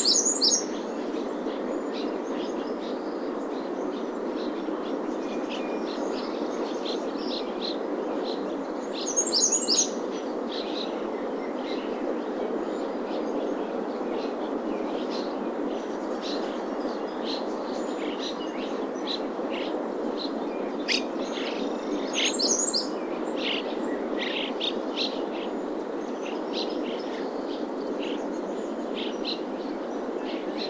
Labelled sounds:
American Redstart (Setophaga ruticilla)
- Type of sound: song